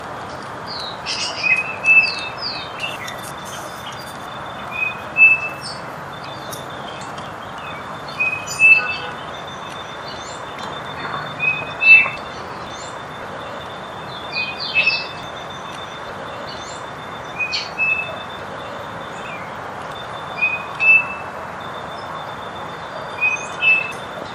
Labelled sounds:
Striped Cuckoo (Tapera naevia)
- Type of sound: song
- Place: Setor Samambaia, mata seca, perto da UFG-Agronomia, Goiânia-Goiás, Brazil
- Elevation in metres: 750
- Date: 2019-09-12 6:51